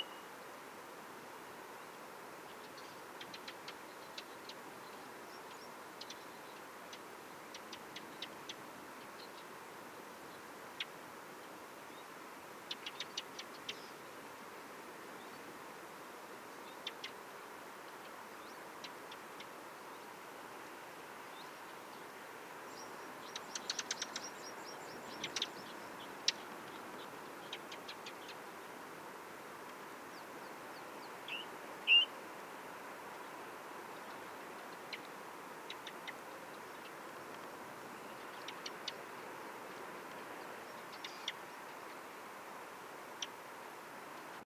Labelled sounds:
Ring Ouzel (Turdus torquatus)